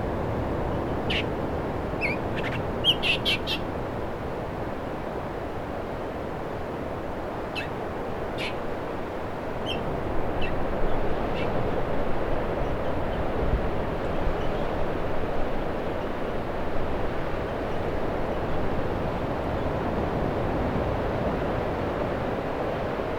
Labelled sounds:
Cook Reed Warbler (Acrocephalus kerearako)
- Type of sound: song